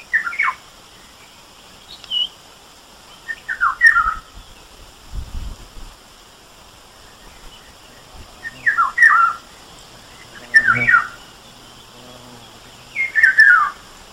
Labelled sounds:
Eurasian Golden Oriole (Oriolus oriolus)
- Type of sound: song